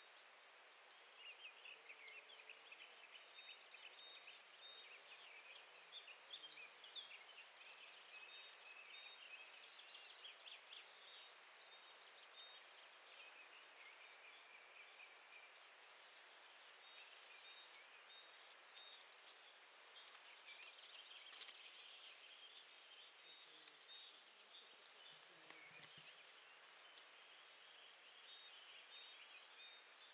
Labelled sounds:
Rock Bunting (Emberiza cia)
- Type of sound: call